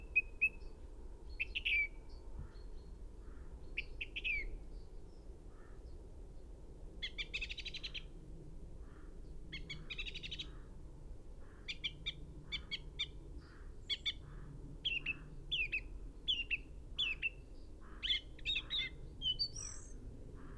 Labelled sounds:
Song Thrush (Turdus philomelos)
- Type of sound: song
- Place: Ryedale District (near West Lutton), North Yorkshire, England, United Kingdom
- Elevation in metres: 100
- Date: 2018-02-06 08:17